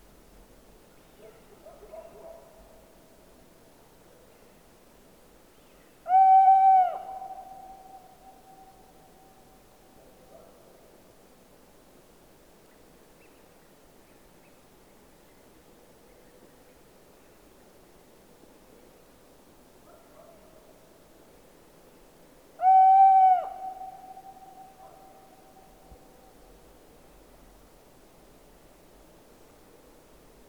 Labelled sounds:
Tawny Owl (Strix aluco)
- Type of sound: call